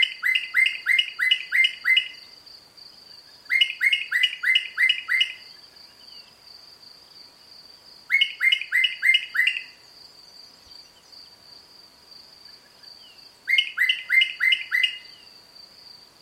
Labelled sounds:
Bokmakierie (Telophorus zeylonus)
- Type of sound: song
- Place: Breede River DC, Cape Winelands, Western Cape, South Africa
- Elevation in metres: 440
- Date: 2017-01-22 07:23
- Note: 'wheet wheet wheet wheet wot' and variations thereon (4 and 5 notes, the 'wot' note changing position in the series)